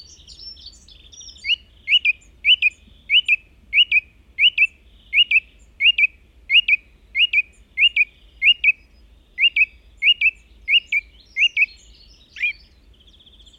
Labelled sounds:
Song Thrush (Turdus philomelos)
- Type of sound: song